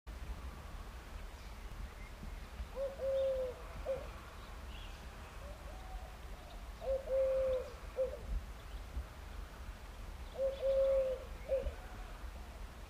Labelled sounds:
Eurasian Collared Dove (Streptopelia decaocto)
- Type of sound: call
- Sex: male
- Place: dehesa de abajo, puebla del río, sevilla, andalucía, Spain
- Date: 2015-05-17
- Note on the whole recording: Sobre un cajón. En este lugar se realizan actividades de caza y ganadería a la par que es utilizado como lugar de esparcimiento por los autóptonos. Además es un espacio valioso para la fauna y allí se encuentra la mayor colonia de cigueña blanca sobre acebuche. El hábitat consta de un gran pinar, un bosque adehesado de acebuches, un erial y un sistema dulceacuícola compuesto por el arroyo Majaberraque y la laguna donde desemboca